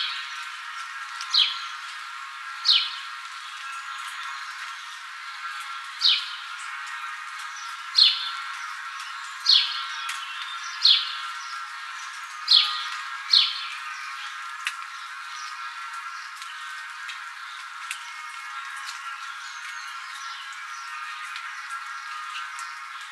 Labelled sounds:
House Sparrow (Passer domesticus)
- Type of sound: song